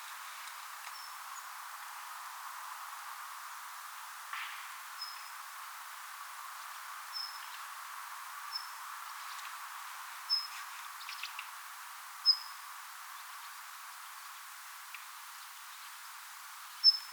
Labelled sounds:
Daurian Redstart (Phoenicurus auroreus)
- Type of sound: call
- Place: Rechka Mishiha village at Baikal Ringing Station, Tankhoy, Irkutsk, Russian Federation
- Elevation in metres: 461
- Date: 2018-05-26 15:02